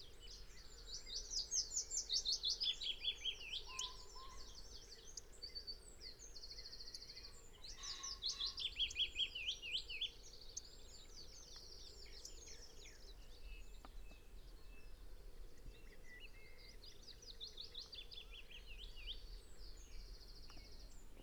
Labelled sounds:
Willow Warbler (Phylloscopus trochilus)
- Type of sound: song